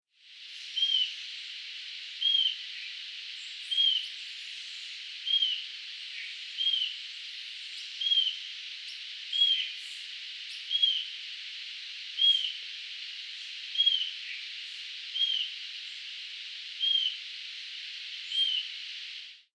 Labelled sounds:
Mistletoe Tyrannulet (Zimmerius parvus)
- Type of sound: call
- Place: Tapantí NP, Cartago, Costa Rica
- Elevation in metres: 1250
- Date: 2010-03-17 06:45
- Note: (Background: Common Bush Tanager)